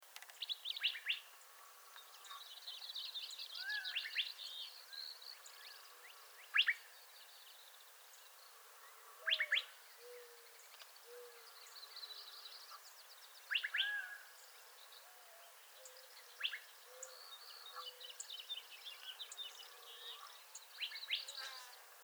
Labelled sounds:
Curve-billed Thrasher (Toxostoma curvirostre)
- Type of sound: call
- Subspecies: celsum
- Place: Silver Creek, Perilla Mountains, Cochise County, Arizona, United States
- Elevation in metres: 1300
- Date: 2020-04-21 08:44